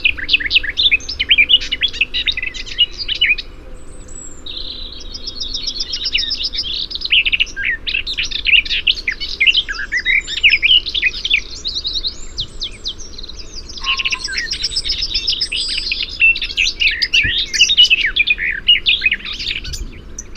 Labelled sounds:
Garden Warbler (Sylvia borin)
- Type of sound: song